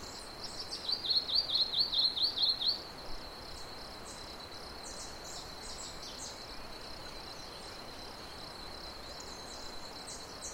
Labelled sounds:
Rufous-crowned Greenlet (Hylophilus poicilotis)
- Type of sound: song